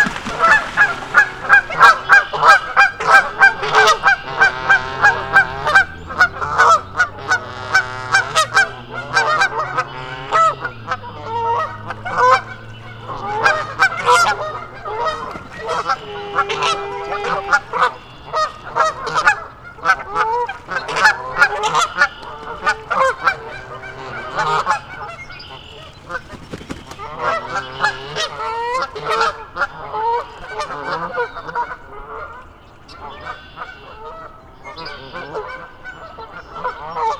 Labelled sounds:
Canada Goose (Branta canadensis)
- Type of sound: call